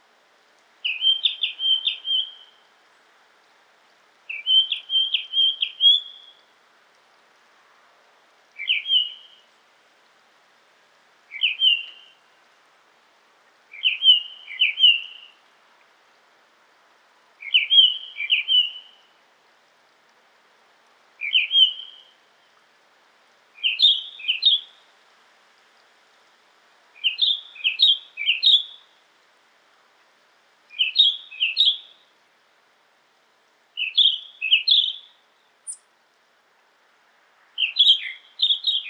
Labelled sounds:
Tropical Mockingbird (Mimus gilvus)
- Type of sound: song